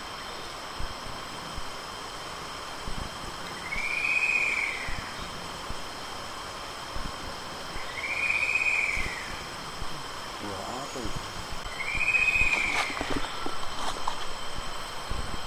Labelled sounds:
Yellow-billed Kingfisher (Syma torotoro)
- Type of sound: song